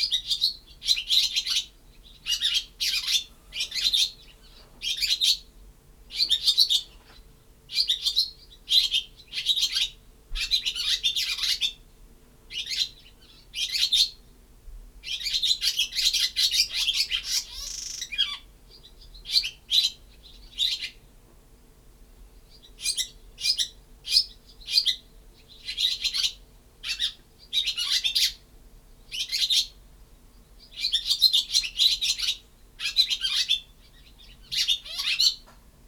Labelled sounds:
Barn Swallow (Hirundo rustica)
- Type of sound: call